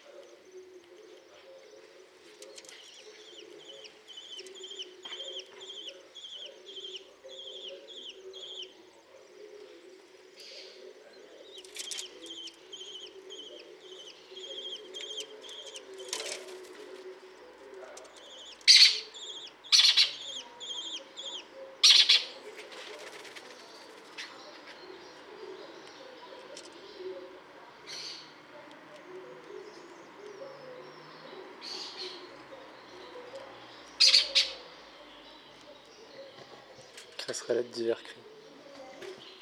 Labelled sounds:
Lesser Kestrel (Falco naumanni)